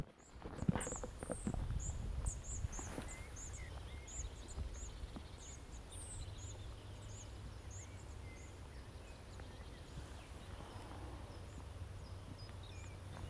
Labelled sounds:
Hawfinch (Coccothraustes coccothraustes)
- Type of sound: begging call, call
- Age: juvenile
- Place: Elspeet, Nunspeet, Gelderland, Netherlands
- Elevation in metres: 60
- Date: 2015-06-07 09:00